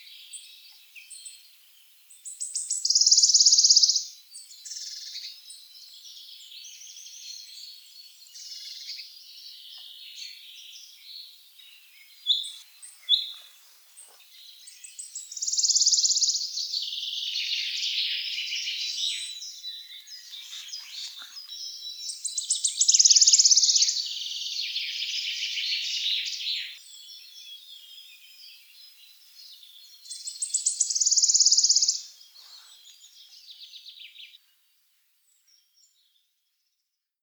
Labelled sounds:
Wood Warbler (Phylloscopus sibilatrix)
- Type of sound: song